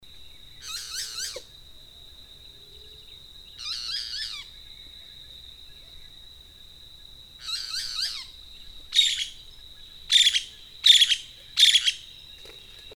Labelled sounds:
Boat-billed Flycatcher (Megarynchus pitangua)
- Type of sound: song
- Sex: male, uncertain
- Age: adult
- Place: Road to Remanso, Lençóis, Chapada Diamantina, BA, Brazil
- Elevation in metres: 480
- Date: 2020-08-18 06:30